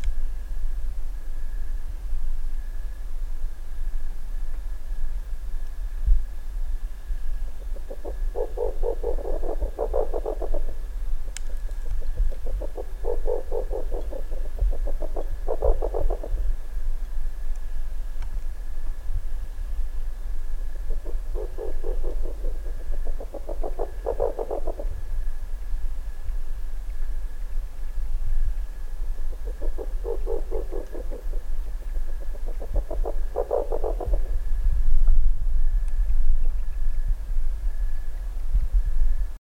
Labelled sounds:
Rusty-barred Owl (Strix hylophila)